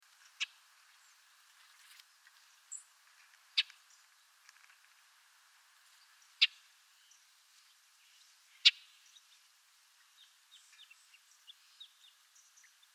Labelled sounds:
Scott's Oriole (Icterus parisorum)
- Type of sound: call, song
- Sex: male
- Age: juvenile
- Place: Onion Saddle, Chiricahua Mountains, Cochise County, Arizona, United States
- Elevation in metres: 2300
- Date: 2019-09-22 08:11
- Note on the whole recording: hatch-year male, getting blackish on brown hood, singing from high in 15-20 m conifers, workings its way up hill (probably same bird as heard a half hour earlier, a km back down the road), calling; above Onion Saddle